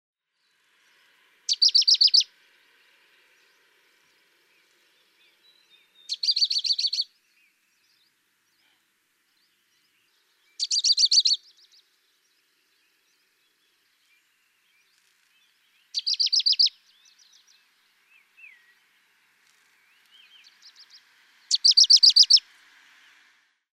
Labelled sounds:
Tickell's Leaf Warbler (Phylloscopus affinis)
- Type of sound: song
- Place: Beishan National Forest Park, Qinghai, China
- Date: 2019-07-06 06:00